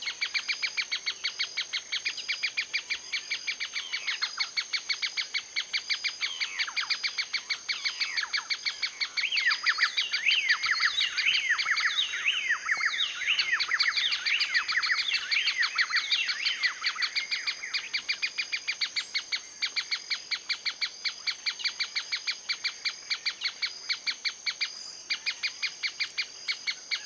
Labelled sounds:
Striated Softtail (Thripophaga macroura)
- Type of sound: alarm call